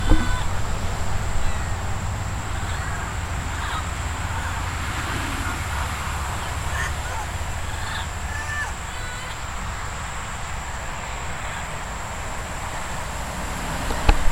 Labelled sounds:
Yellow-crowned Amazon (Amazona ochrocephala)
- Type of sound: call
- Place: Santuario de fauna y flora los Colorados, San Juán Nepomuceno, Bolívar, Colombia
- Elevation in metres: 260
- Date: 2017-08-05 17:00
- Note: Same pair as XC382455